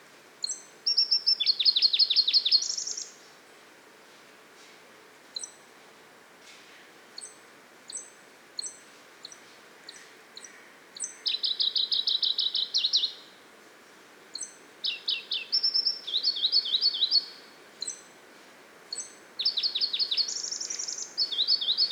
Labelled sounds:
Pallas's Leaf Warbler (Phylloscopus proregulus)
- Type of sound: song